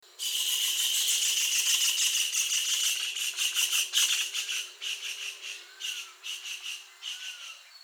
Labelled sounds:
White-throated Kingfisher (Halcyon smyrnensis)
- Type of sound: call, flight call
- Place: Aldona, North Goa, Goa, India
- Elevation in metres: 0
- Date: 2012-09-22 06:46